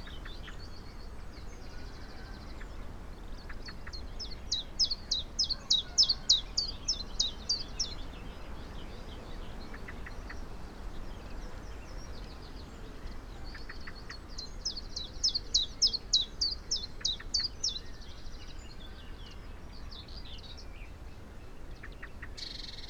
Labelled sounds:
Common Chiffchaff (Phylloscopus collybita)